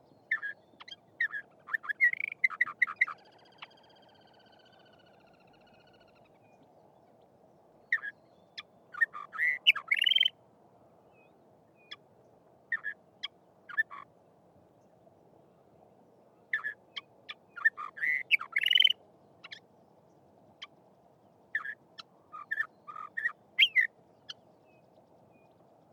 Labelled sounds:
Lesser Swamp Warbler (Acrocephalus gracilirostris)
- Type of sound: song